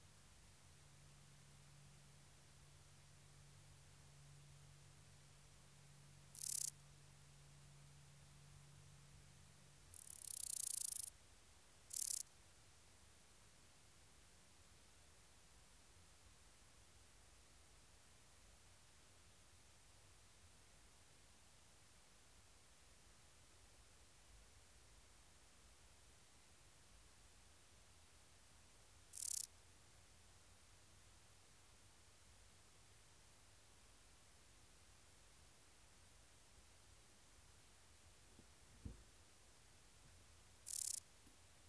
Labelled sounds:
Omocestus haemorrhoidalis